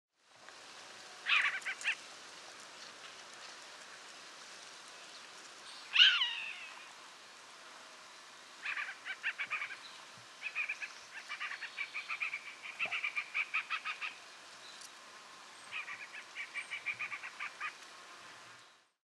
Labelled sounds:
Roadside Hawk (Rupornis magnirostris)
- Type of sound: call
- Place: Santa Laura pass, Salta, Argentina
- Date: 2013-10-16 10:00